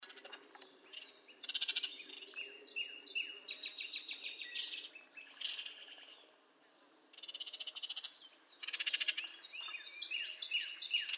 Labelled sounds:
Streak-backed Oriole (Icterus pustulatus)
- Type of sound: call
- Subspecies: microstictus
- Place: Arroyo Uvalama, Álamos, Sonora, Mexico
- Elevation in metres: 400
- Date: 2018-07-19 06:22
- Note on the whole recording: group (family group?), gradually getting quieter; rattles and chert calls